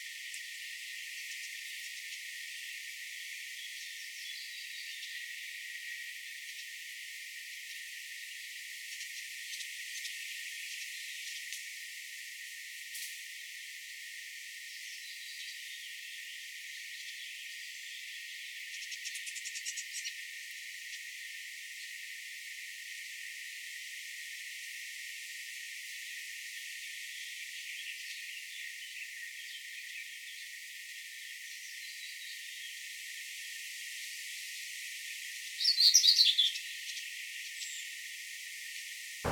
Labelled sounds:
Common Whitethroat (Curruca communis)
- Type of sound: call, song
- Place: Cheboksary, gorod Cheboksary, Республика Чувашская - Чувашия, Russian Federation
- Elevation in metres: 190
- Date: 2014-06-23 12:30